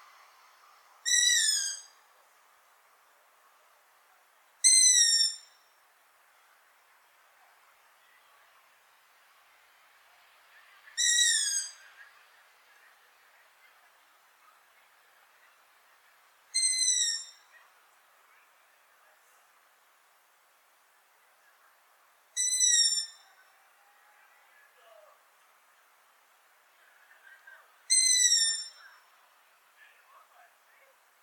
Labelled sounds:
Long-eared Owl (Asio otus)
- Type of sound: begging call